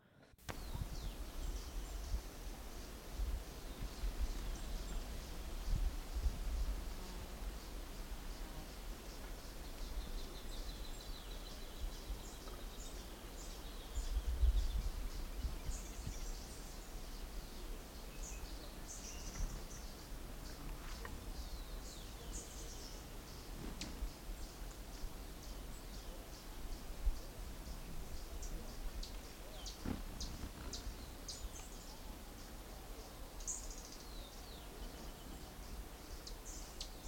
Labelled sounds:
Golden-bellied Starfrontlet (Coeligena bonapartei)
- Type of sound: mechanical
- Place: Cundinamarca, Subachoque, Finca El Cerro, Colombia
- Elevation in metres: 2900
- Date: 2000-01-14 13:05